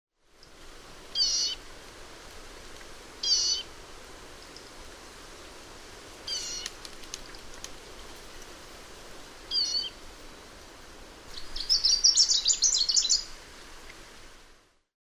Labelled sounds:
Souimanga Sunbird (Cinnyris sovimanga)
- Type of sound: call, song
- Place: Ankarafantsika NP, Mahajanga, Madagascar
- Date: 2012-10-10 08:00